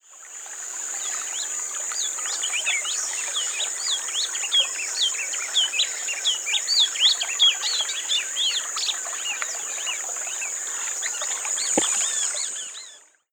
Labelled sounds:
Caqueta Seedeater (Sporophila murallae)
- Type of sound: song
- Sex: male
- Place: Reserva Natural Palmarí, Rio Javarí, AM, Brazil
- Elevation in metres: 80
- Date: 2018-09-18 07:30